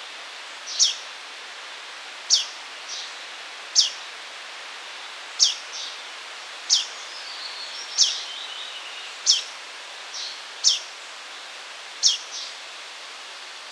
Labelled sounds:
Common Chaffinch (Fringilla coelebs)
- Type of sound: begging call